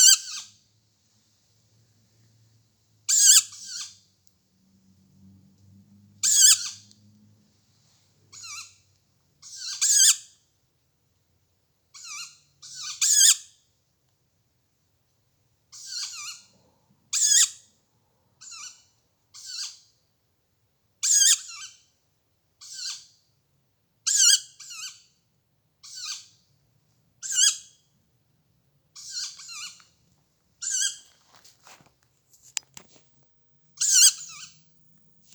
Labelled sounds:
Tawny Owl (Strix aluco)